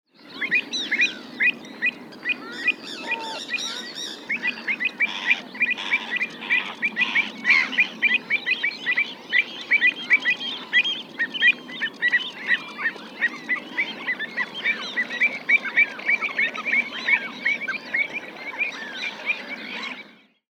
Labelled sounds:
Pied Avocet (Recurvirostra avosetta)
- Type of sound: call
- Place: Maldon District, Essex, England, United Kingdom
- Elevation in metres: 0
- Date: 2022-05-04 10:00